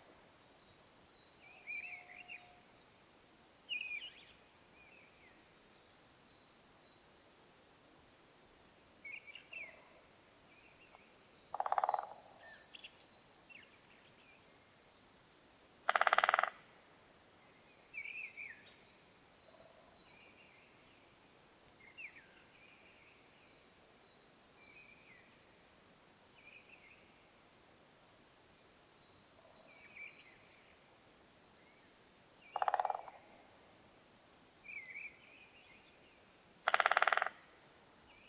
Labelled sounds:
Great Spotted Woodpecker (Dendrocopos major)
- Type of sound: drumming